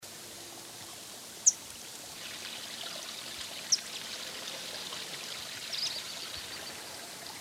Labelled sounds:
Plumbeous Sierra Finch (Geospizopsis unicolor)
- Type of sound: call
- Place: Bombeo, Cochabamba, Bolivia
- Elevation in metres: 3800
- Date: 2021-02-24 17:01
- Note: DCB 830-2c